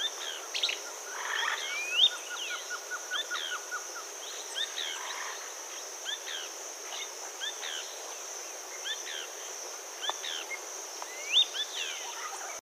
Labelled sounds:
Pale-bellied Mourner (Rhytipterna immunda)
- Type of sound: song